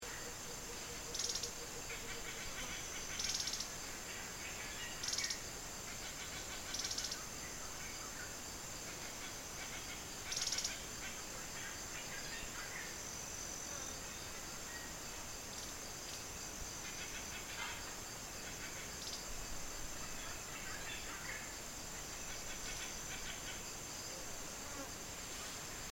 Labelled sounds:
Dusky-blue Flycatcher (Muscicapa comitata)
- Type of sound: alarm call
- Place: Cavalla Forest, Grand Gedeh, Liberia
- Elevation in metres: 250
- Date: 2013-02-13 08:45
- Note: In Raphia swamp within forest, probably one of a pair seen nest-building nearby .WAV file available